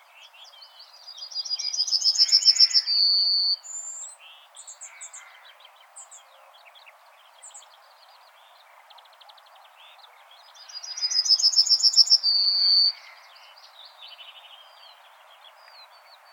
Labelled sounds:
Yellowhammer (Emberiza citrinella)
- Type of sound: song